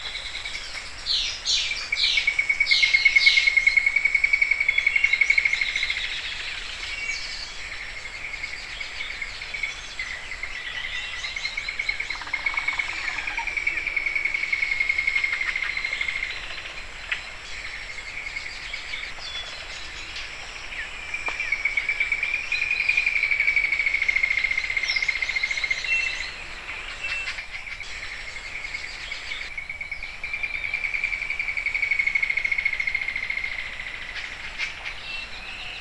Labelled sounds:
Plain-brown Woodcreeper (Dendrocincla fuliginosa)
- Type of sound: rattle
- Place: Finca Vuelta Larga, Sucre, Venezuela
- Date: 2003-07-28 16:45
- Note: ID certainty 70%. (Archiv. tape 173 side A track 4 seq. A)